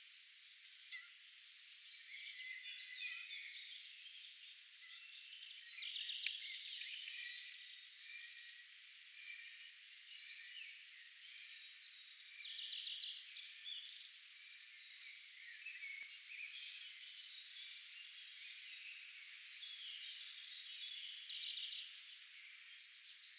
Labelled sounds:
Goldcrest (Regulus regulus)
- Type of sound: song